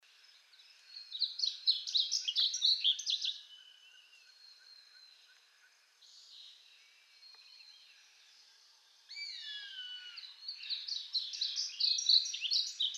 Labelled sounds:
Varied Bunting (Passerina versicolor)
- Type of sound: song
- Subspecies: dickeyae
- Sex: male
- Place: Minas Nuevas, Álamos, Sonora, Mexico
- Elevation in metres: 400
- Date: 2018-07-26 05:44
- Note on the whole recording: adult male; Arroyo Agua Marina